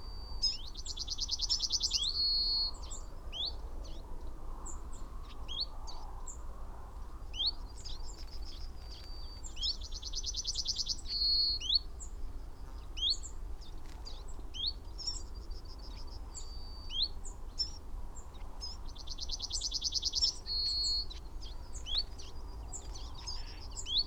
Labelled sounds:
Common Chiffchaff (Phylloscopus collybita)